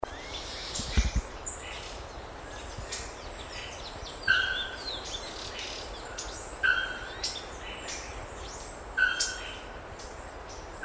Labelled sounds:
Black-goggled Tanager (Trichothraupis melanops)
- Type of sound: call
- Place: Reserva Ecológica de Guapiaçu, RJ, Brazil
- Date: 2007-08-18 10:10